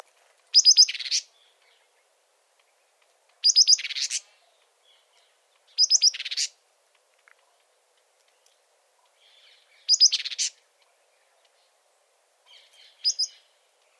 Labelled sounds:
White-naped Tit (Machlolophus nuchalis)
- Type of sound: song
- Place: Nakhatrana Nana, Kutch, Gujarat, India
- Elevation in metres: 170
- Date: 2019-01-06 08:00